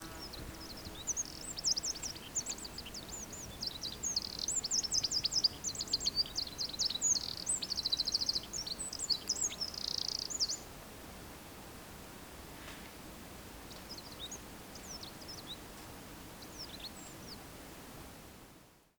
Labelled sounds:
Eurasian Wren (Troglodytes troglodytes)
- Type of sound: song
- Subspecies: kabylorum
- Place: Ouergech, Ghardimaou, Gouvernorat de Jendouba, Tunisia
- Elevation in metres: 1100
- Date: 2015-11-13 10:20